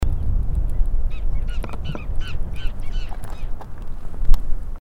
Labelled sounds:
Brown Skua (Stercorarius antarcticus)
- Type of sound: wing display on ground
- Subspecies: antarcticus
- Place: Isla Pinguino, Puerto Deseado, Santa Cruz, Argentina
- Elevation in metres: 4
- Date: 2010-12-05 11:00